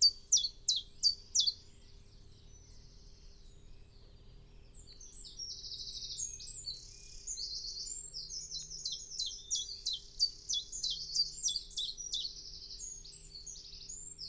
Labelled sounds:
Common Chiffchaff (Phylloscopus collybita)
- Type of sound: song